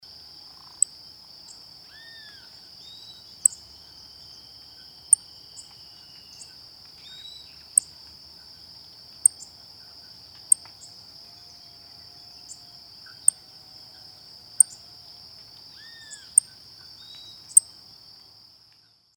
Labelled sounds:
Saffron Finch (Sicalis flaveola)
- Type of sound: call
- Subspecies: pelzelni
- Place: Reserva Volta Velha, Itapoá, SC, Brazil
- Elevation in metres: 10
- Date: 2002-08-29 11:06
- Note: Grounds of pousada and adjacent fazenda in cleared area in coastal forest on white sand. Male